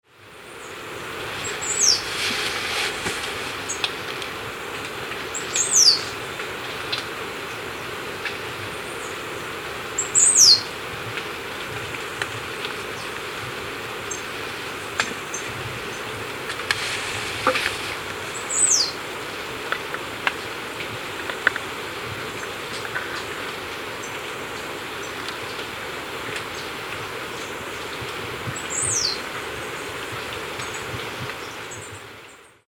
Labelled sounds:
Yellow-throated Tanager (Iridosornis analis)
- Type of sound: call, song
- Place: Napo: km 11.6 Narupa-Loreto road, Ecuador
- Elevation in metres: 1350
- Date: 1997-02-27 15:15